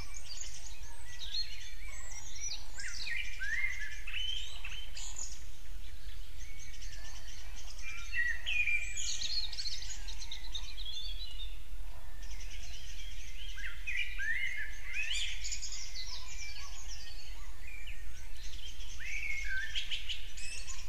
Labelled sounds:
Common Blackbird (Turdus merula)
- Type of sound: song